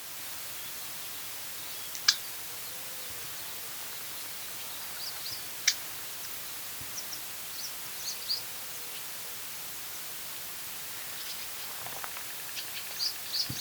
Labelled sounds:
Moustached Warbler (Acrocephalus melanopogon)
- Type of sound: call
- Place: Miajadas (near Madrigalejo), Cáceres, Extremadura, Spain
- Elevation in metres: 300
- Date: 2020-02-08 12:00